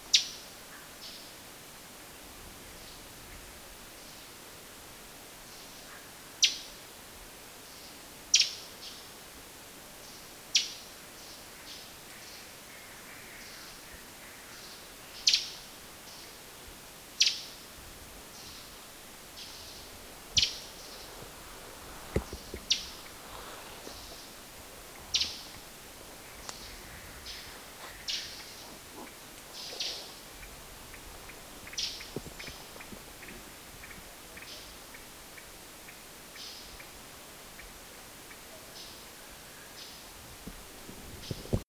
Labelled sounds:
Evergreen Forest Warbler (Bradypterus lopezi)
- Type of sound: call